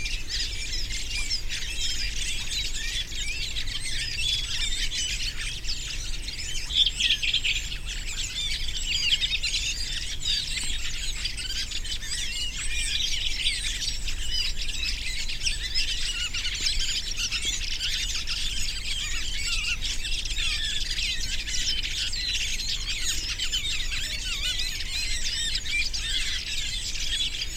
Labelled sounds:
Redwing (Turdus iliacus)
- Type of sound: call